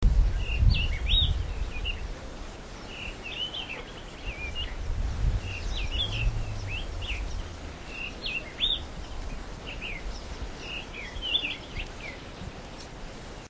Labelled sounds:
Cape Robin-Chat (Cossypha caffra)
- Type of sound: song
- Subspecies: iolaema
- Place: Loresho, Nairobi, Kenya
- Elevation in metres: 1850
- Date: 2011-02-05 10:00